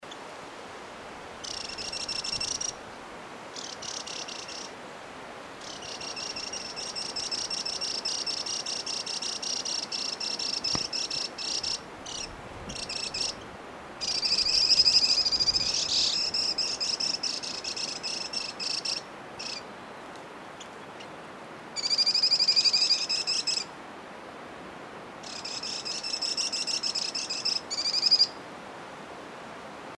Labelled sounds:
Spectacled Fulvetta (Fulvetta ruficapilla)
- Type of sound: chatter
- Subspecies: sordidior
- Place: Xi Shan, Kunming, China
- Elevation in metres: 2000
- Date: 2008-05-18 14:25
- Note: 2 birds calling